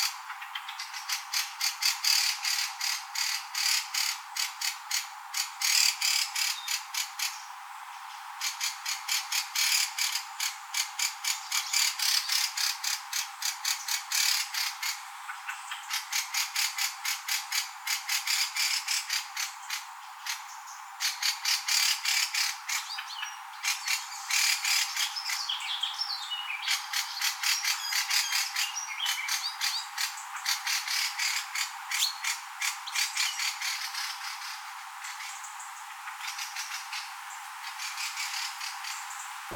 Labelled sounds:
Fieldfare (Turdus pilaris)
- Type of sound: alarm call